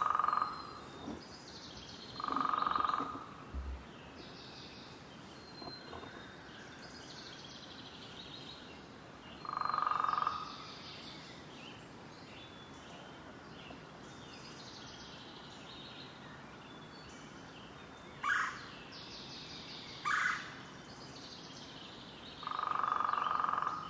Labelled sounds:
Red-bellied Woodpecker (Melanerpes carolinus)
- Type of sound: call, drumming
- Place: Kiantone (near Jamestown), Chautauqua County, New York, United States
- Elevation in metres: 460
- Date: 2021-06-13 06:00
- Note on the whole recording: No filtering, Noise Reduction or normalizing used. Background Species: House Wren, American Crow, Eastern Phoebe, Black-capped Chickadee, Northern Cardinal, Red-eyed Vireo, American Goldfinch, Mourning Dove